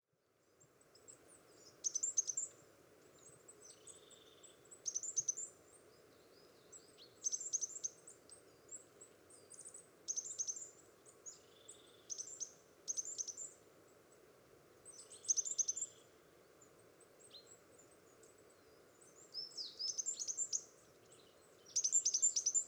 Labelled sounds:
Great Tit (Parus major)
- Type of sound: call, song
- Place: Pallars Sobirà (near Boldís Sobirà), Lleida, Catalunya, Spain
- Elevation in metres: 1500
- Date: 2024-02-04 13:37